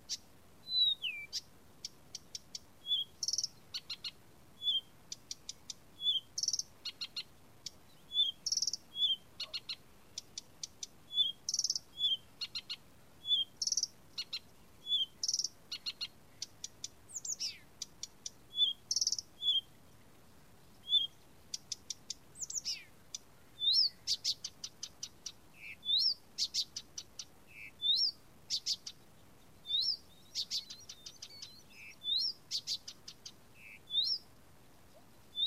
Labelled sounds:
Blyth's Reed Warbler (Acrocephalus dumetorum)
- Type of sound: song